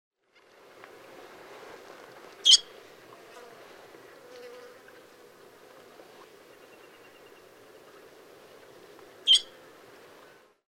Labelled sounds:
Rüppell's Parrot (Poicephalus rueppellii)
- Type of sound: call
- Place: Bushberg Guestfarm, Namibia
- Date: 2016-11-12 18:00